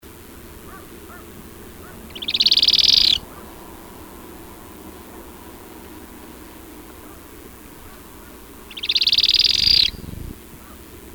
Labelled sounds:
Streak-backed Canastero (Asthenes wyatti)
- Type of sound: song
- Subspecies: aequatorialis
- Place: Chimborazo: Santa Teresita between Guamote and Tixan, Ecuador
- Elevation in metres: 3100
- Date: 1992-10-31